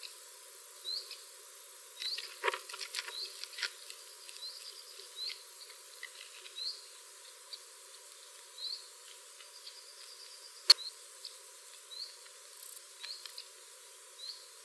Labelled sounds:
Common Chiffchaff (Phylloscopus collybita)
- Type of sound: call